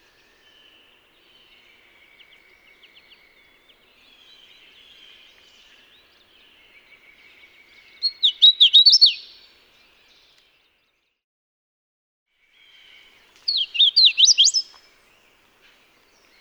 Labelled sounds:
Hooded Warbler (Setophaga citrina)
- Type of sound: song